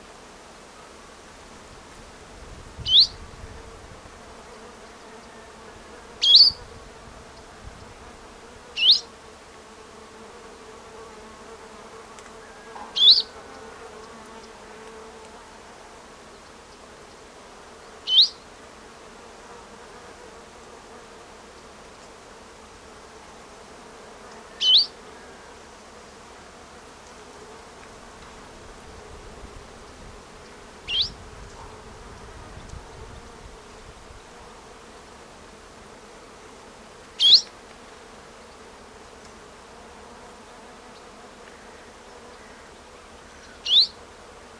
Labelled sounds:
Common Rosefinch (Carpodacus erythrinus)
- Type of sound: call